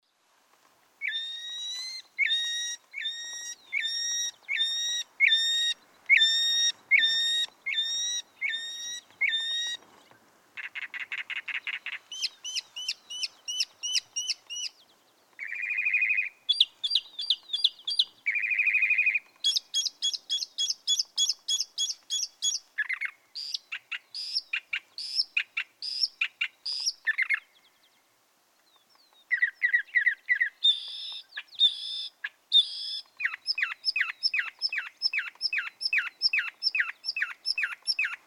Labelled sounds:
Patagonian Mockingbird (Mimus patagonicus)
- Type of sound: song
- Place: Sierra Baguales, XII Regiòn, Chile
- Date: 2018-12-14 06:30